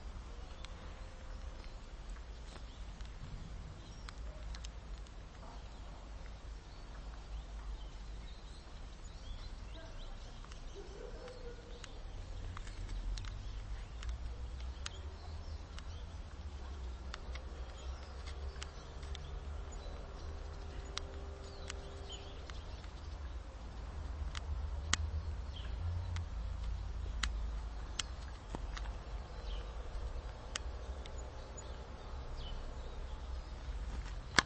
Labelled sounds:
Eurasian Siskin (Spinus spinus)
- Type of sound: call, song
- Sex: female, male
- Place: Gmina Kęty (near Kęty), Powiat oświęcimski, Małopolskie, Poland
- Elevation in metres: 280
- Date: 2021-03-20 14:15